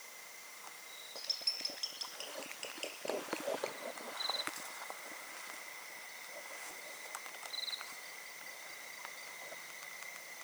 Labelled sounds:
American Barn Owl (Tyto furcata)
- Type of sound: call